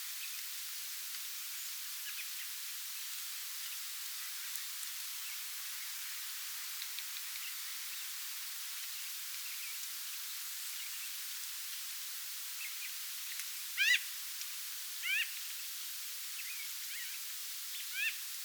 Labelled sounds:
Pinyon Jay (Gymnorhinus cyanocephalus)
- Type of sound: call